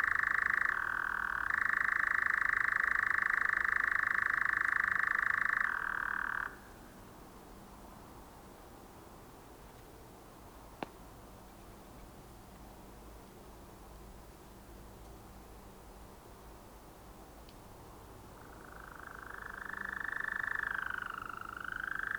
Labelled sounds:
European Nightjar (Caprimulgus europaeus)